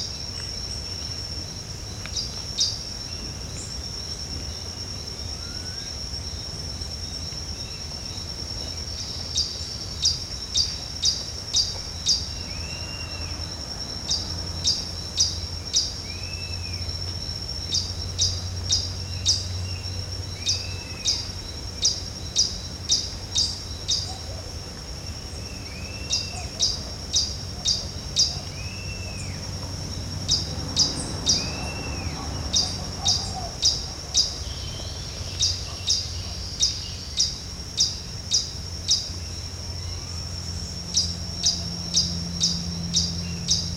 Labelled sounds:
Sparkling Violetear (Colibri coruscans)
- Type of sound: call